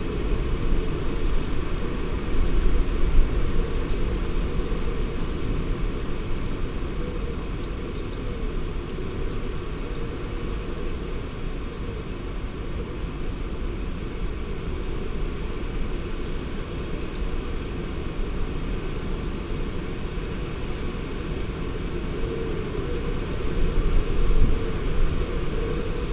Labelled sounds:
Spotted Flycatcher (Muscicapa striata)